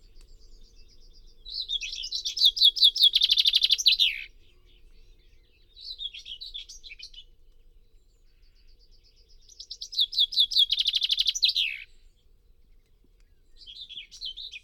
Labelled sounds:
Common Chaffinch (Fringilla coelebs)
- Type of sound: song